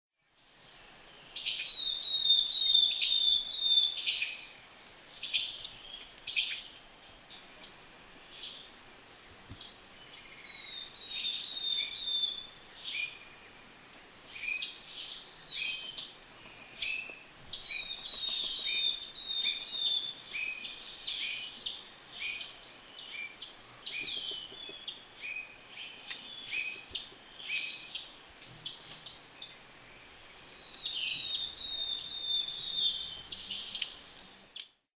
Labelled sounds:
Plain-winged Antwren (Myrmotherula behni)
- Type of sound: Song
- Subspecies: behni
- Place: Wildsumaco, 5km NW Guagua Sumaco, Napo, Ecuador
- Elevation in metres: 1450
- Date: 2011-02-23 8:00
- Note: Natural vocalization, it might be a poor recording but since the archive doesn't have song yet I thought it was worth the upload